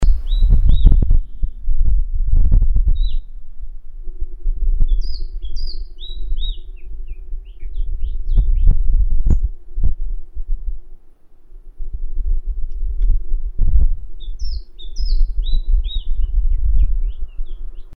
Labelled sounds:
Slaty-headed Longbill (Toxorhamphus poliopterus)
- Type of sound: call
- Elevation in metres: 3100
- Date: 2019-07-11 07:30